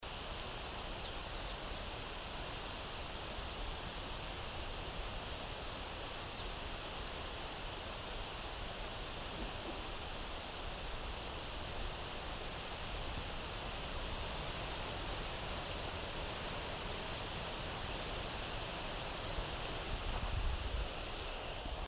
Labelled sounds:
Whiskered Myiobius (Myiobius barbatus)
- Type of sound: call, song
- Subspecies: mastacalis
- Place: Nucleo Picinguaba (Sendero al Arbol de Bambuco-Casa de Farinha), 32 km al N de Ubatuba, Sao Paulo, Brazil
- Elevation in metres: 32
- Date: 2004-02-17 15:15